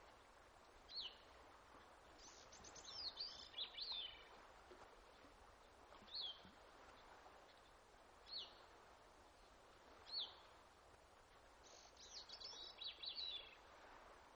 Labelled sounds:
Grey-cheeked Thrush (Catharus minimus)
- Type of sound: song